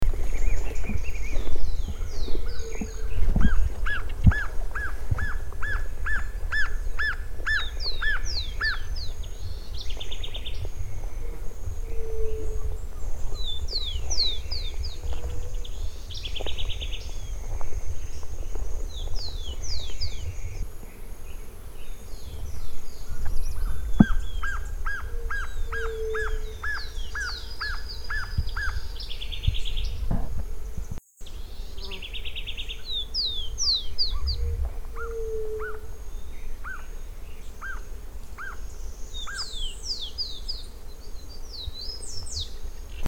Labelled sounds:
Green-barred Woodpecker (Colaptes melanochloros)
- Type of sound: song
- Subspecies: melanochloros
- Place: Forestal Belga (Cruce Caballero), San Pedro, Misiones, Argentina
- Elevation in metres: 420
- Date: 2019-10-11 09:00
- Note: BLL516-25 "AVES ARGENTINAS/AOP Inventario Fauna"